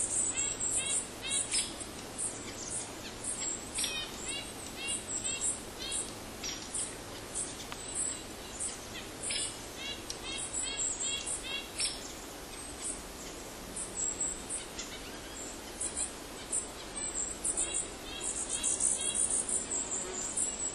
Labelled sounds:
Dark-eyed Junco (Junco hyemalis)